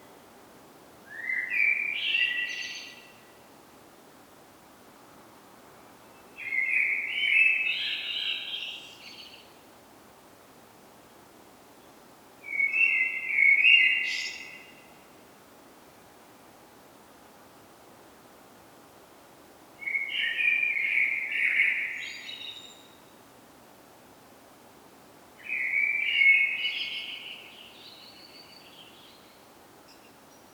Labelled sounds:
Common Blackbird (Turdus merula)
- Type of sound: song